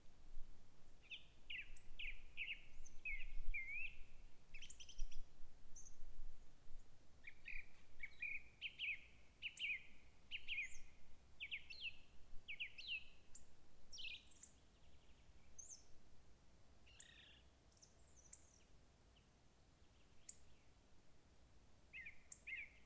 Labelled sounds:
Song Thrush (Turdus philomelos)
- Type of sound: song
- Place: Panczarewo (near Kokalyane), Sofia, Sofia City Province, Bulgaria
- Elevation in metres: 700
- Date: 2021-03-05 16:30
- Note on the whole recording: Recorder: Zoom H4n Pro Editing: Audacity (sound normalized to -2dB)